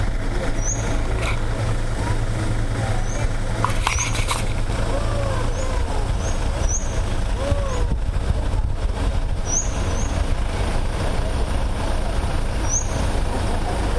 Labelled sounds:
Black-sided Flowerpecker (Dicaeum monticolum)
- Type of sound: call
- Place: Liwagu Restaurant, Mount Kinabalu, Sabah, Borneo, Malaysia
- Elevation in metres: 1600
- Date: 2012-11-14 10:57